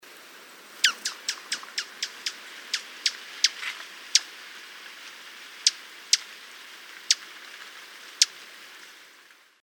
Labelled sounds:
Swallow-tailed Hummingbird (Eupetomena macroura)
- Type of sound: flight call
- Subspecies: simoni
- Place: Serra da Capivara National Park, state of Piauí, Brazil
- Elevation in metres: 450
- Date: 2003-07-16 15:23
- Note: Baix‹o do Perna. Semi-deciduous forest in narrow valley formed by rocky cliffs